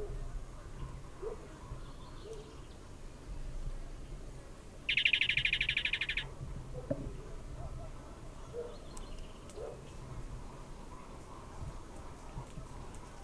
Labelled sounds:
Mangrove Vireo (Vireo pallens)
- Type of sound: call